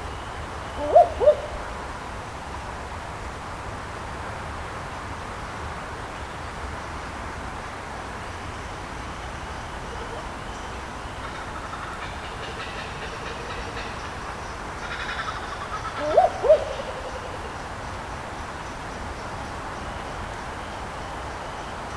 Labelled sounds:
Barking Owl (Ninox connivens)